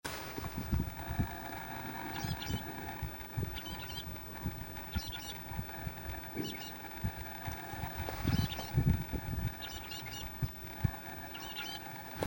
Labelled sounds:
Chinese Grey Shrike (Lanius sphenocercus)
- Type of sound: call
- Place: Wafangdian, Dalian, Liaoning, China
- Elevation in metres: 20
- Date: 2013-02-11 08:00